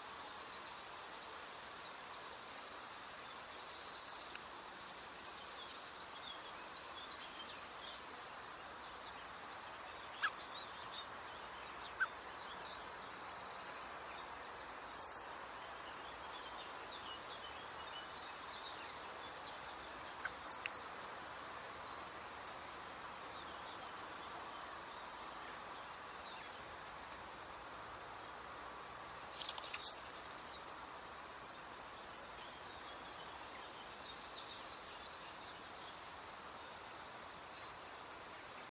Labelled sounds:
Common Blackbird (Turdus merula)
- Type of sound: call